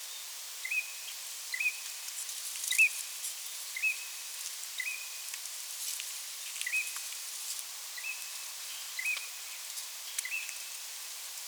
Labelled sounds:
Great Grey Shrike (Lanius excubitor)
- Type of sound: call, song
- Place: Włodawa, włodawski, lubelskie, Poland
- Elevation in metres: 170
- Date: 2019-03-19 09:00